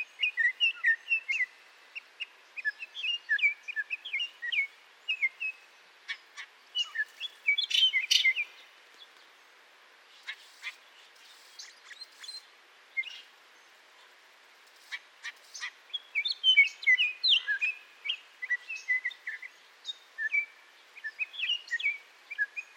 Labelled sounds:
Scott's Oriole (Icterus parisorum)
- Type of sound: subsong